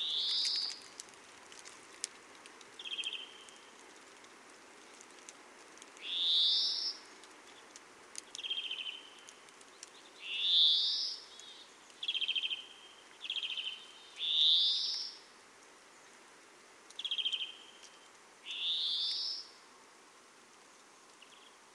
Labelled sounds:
European Greenfinch (Chloris chloris)
- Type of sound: call